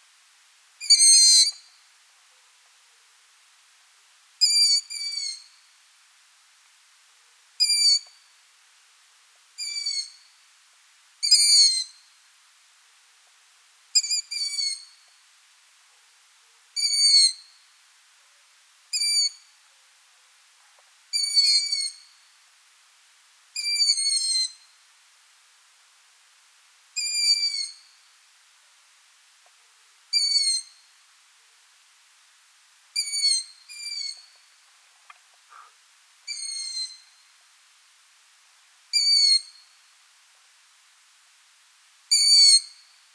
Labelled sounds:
Long-eared Owl (Asio otus)
- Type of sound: begging call